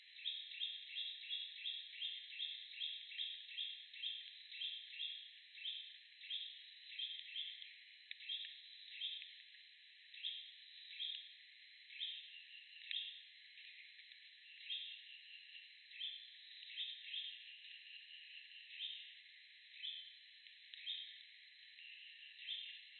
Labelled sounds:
Ashy Tailorbird (Orthotomus ruficeps)
- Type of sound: song
- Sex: male
- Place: EFFORTS project, Oil palm plots, Sumatra, Jambi, Indonesia
- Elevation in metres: 80
- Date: 2017-09-19 05:30
- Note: Male heard within a Oil palm plantation, unknown foraging stratum. Recording distance was 15 meters.Recorded by Kevin Darras during EFFORTS project, indentified by Novia Rahmawaty, Id checked by Andres Angulo